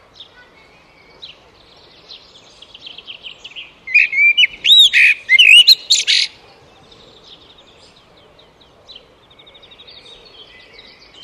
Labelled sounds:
Common Blackbird (Turdus merula)
- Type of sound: song